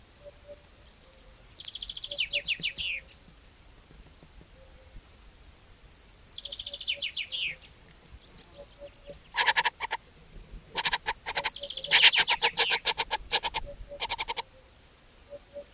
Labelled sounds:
Middle Spotted Woodpecker (Dendrocoptes medius)
- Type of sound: begging call
- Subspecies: medius
- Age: juvenile
- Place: Belchovi nivi, Strelcha, Pazardzhik Province, Bulgaria
- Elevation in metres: 600
- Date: 2015-06-03 14:23
- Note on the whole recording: The birds can be heard knocking inside the hollow